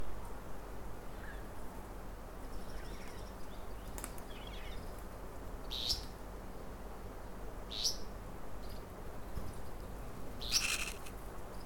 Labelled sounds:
Paperbark Flycatcher (Myiagra nana)
- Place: Broome Bird Observatory, Western Australia, Australia
- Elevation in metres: 20
- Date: 2022-04-20 10:00